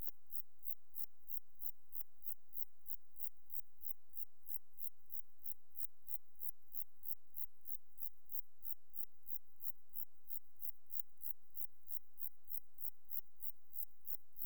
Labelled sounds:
Basque Bush-cricket (Zeuneriana abbreviata)
- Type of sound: calling song